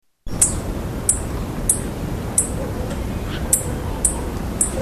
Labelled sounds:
Chestnut-headed Tanager (Thlypopsis pyrrhocoma)
- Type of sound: call
- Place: Parque Arthur Thomas, Londrina - PR, Brazil
- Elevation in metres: 600
- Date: 2009-07-21 8:10